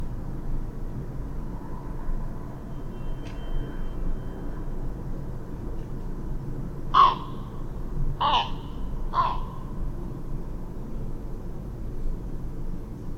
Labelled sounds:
Eurasian Bittern (Botaurus stellaris)
- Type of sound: nocturnal flight call
- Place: Helsinki, Helsinki, Uusimaa, Finland
- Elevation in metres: 40
- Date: 2021-09-23 03:13